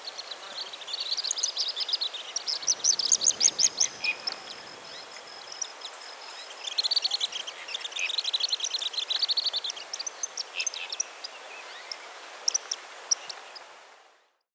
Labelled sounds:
Grey-rumped Swift (Chaetura cinereiventris)
- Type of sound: call
- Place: RNA Arrierito Antioqueño, Anorí, Antioquia, Colombia
- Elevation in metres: 1800
- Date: 2020-03-10 14:00
- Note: same birds as XC615453